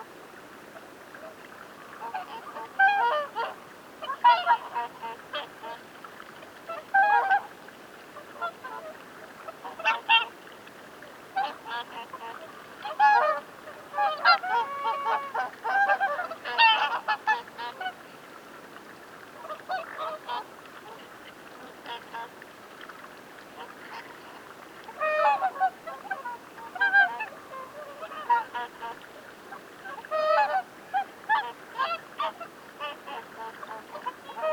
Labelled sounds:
Whooper Swan (Cygnus cygnus)
- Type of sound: call